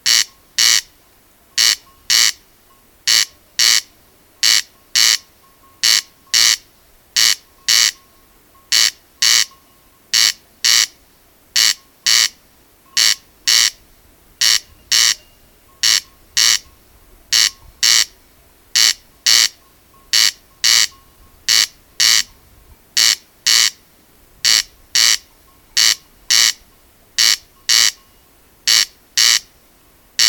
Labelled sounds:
Corn Crake (Crex crex)
- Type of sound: song